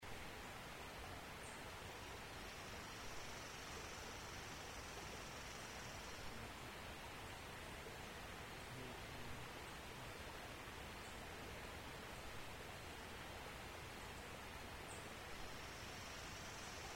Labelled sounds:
Yellow-headed Manakin (Chloropipo flavicapilla)
- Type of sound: song
- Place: Reserva La Romera, Sabaneta, Antioquia, Colombia
- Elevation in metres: 2000
- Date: 2012-08-29 09:00
- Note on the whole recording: Manakin's voice at 0:02 - 0:14 - 0:29 - 0:44 - 1:08 - 1:39